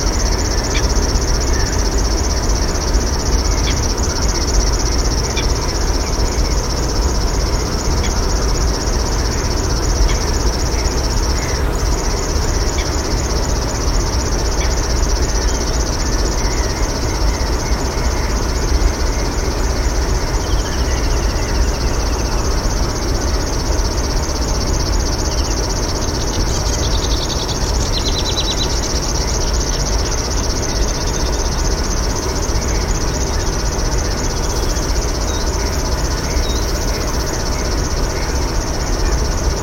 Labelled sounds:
River Warbler (Locustella fluviatilis)
- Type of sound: song